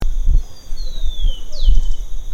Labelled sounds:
Rufous-collared Sparrow (Zonotrichia capensis)
- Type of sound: song
- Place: Ebéjico, Antioquia, Colombia
- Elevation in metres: 1100
- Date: 2017-06-30 09:30
- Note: I observed a male on the vegetation around the trail. Recording distance was probably 8 meters